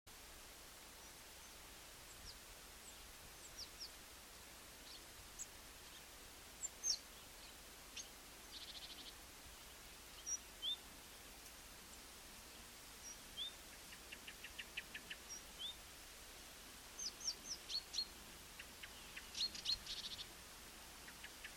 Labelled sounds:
Great Tit (Parus major)
- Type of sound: call
- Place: arroyo algarbe, hinojos, huelva, andalucía, Spain
- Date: 2015-12-10